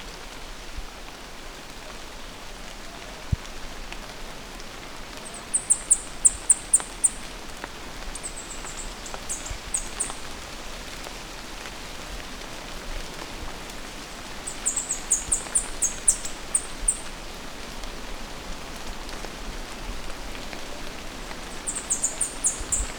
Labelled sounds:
Spectacled Tetraka (Xanthomixis zosterops)
- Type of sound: call